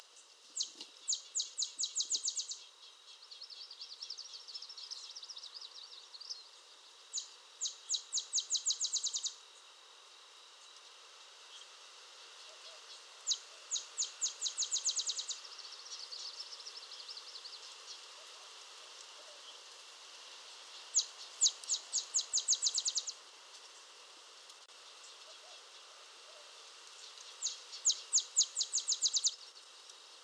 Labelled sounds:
Rufous-winged Sparrow (Peucaea carpalis)
- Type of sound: call
- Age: adult
- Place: Nogales, Santa Cruz County, Arizona, United States
- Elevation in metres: 1100
- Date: 2020-05-22 16:33